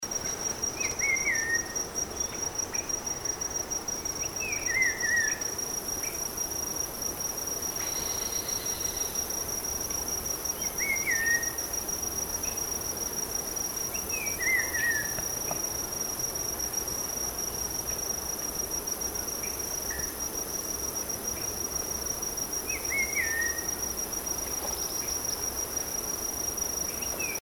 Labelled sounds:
Slate-colored Grosbeak (Saltator grossus)
- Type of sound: song
- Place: Pava Negra Nature Reserve - Florencia, Caquetá., Colombia
- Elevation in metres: 1400
- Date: 2020-12-26 16:00